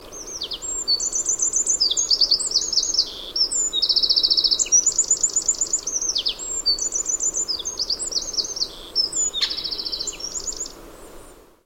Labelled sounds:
Eurasian Wren (Troglodytes troglodytes)
- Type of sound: song
- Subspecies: koenigi
- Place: Corte, Corsica, France
- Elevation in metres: 550
- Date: 2011-03-31 11:00